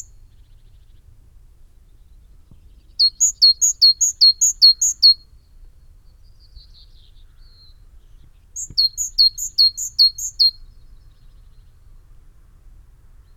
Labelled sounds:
Great Tit (Parus major)
- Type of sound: song